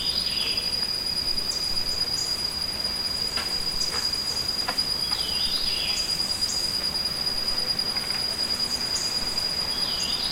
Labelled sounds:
Speckle-breasted Wren (Pheugopedius sclateri)